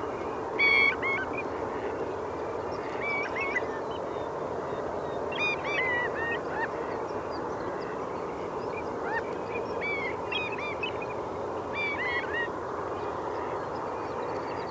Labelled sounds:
Willet (Tringa semipalmata)
- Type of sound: song